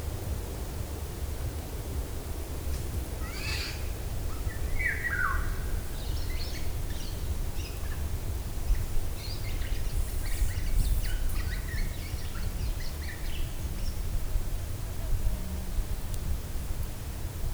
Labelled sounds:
Eurasian Golden Oriole (Oriolus oriolus)
- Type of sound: song